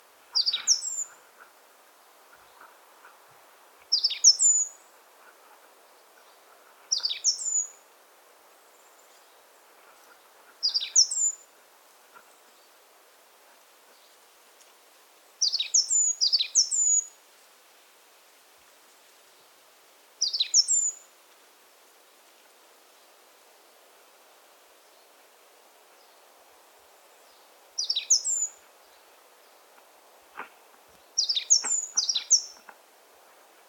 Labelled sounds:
African Blue Tit (Cyanistes teneriffae)
- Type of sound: call
- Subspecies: teneriffae
- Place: Teno (near El Tanque), Santa Cruz de Tenerife, Canarias, Spain
- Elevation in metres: 1100
- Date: 2017-04-12 15:17